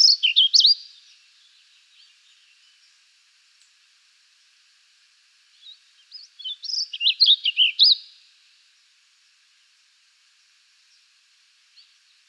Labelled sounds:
Warbling Vireo (Vireo gilvus)
- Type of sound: song